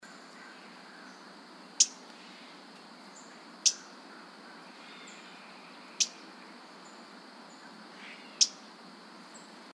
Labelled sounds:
Mourning Warbler (Geothlypis philadelphia)
- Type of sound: call, chip call
- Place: Elkins Park, PA, United States
- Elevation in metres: 50
- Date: 2010-09-13